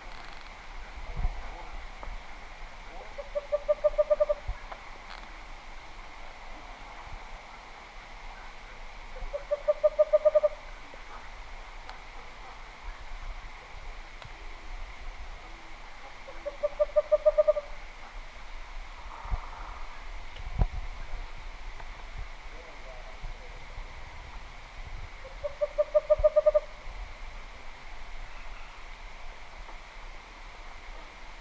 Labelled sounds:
Western Screech Owl (Megascops kennicottii)